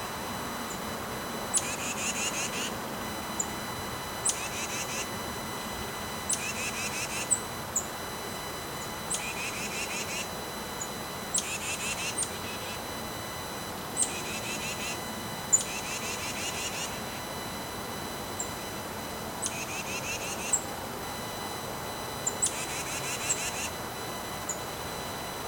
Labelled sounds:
Tufted Titmouse (Baeolophus bicolor)
- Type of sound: alarm call